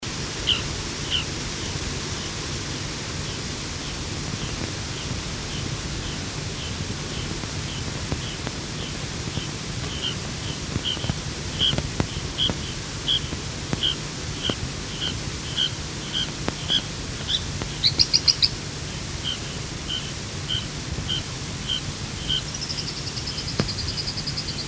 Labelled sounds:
Vilcabamba Tapaculo (Scytalopus urubambae)
- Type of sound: call, song
- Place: Cusco: Sta Teresa Valley: Río Ucumare: near Totora, Peru
- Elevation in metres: 3700
- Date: 1990-12-28
- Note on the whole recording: 2 males. Gynoxys, Baccharis and Buddleia vegetation near Polylepis, and in adjacent grassland